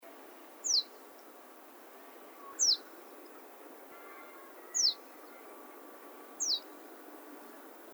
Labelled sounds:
Common Reed Bunting (Emberiza schoeniclus)
- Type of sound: alarm call
- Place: Pinneberg (near Helgoland), Schleswig-Holstein, Germany
- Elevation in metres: 0
- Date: 2014-10-25 14:30